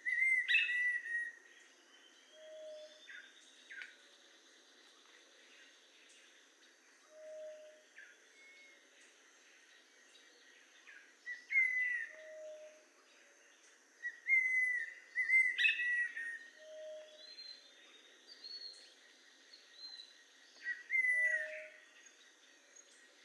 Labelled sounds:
Cinnamon Attila (Attila cinnamomeus)
- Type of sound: song